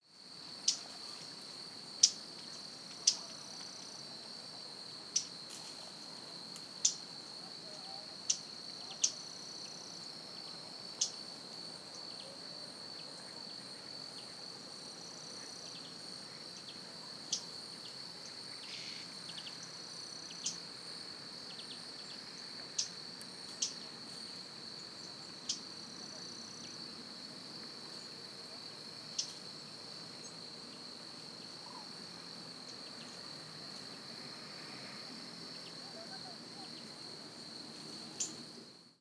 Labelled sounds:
Cetti's Warbler (Cettia cetti)
- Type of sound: call
- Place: Yumurtalık Lagünleri Milli Parkı (Halep çamı ormanı), Adana, Turkey
- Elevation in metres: 0
- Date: 2020-12-13 16:25
- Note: High-pass filtered (500Hz, 6dB). d100 + clippy em272 stereo